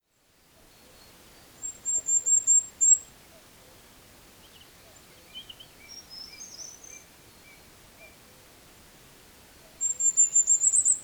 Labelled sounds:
Common Firecrest (Regulus ignicapilla)
- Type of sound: song
- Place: Valle de Escuain, Huesca, Aragón, Spain
- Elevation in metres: 1400
- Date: 2021-05-25 07:30
- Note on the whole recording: Noise-reduction -15db Normalized -6db